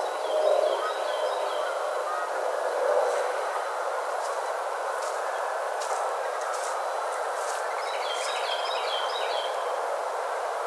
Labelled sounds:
Mourning Dove (Zenaida macroura)
- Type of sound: flight call